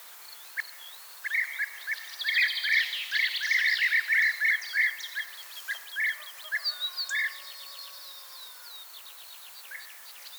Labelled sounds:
European Bee-eater (Merops apiaster)
- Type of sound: call, flight call
- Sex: female, male
- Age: adult
- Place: Aichach-Friedberg (near Petersdorf), Swabia, Bavaria, Germany
- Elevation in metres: 480
- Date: 2023-07-09 07:40
- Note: 2-3 Bee-eaters (out of a maximum of 5 breeding pairs) in a gravel pit (adjacent to a field copse) with numerous breeding burrows. They often sit on more or less bare tree branches with food in their beaks. Very warm, increasingly hot from 10:00. Same birds as in XC817048